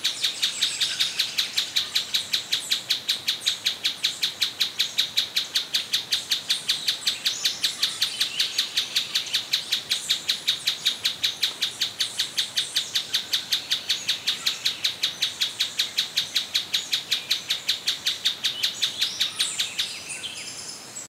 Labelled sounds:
Mouse-colored Tapaculo (Scytalopus speluncae)
- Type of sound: song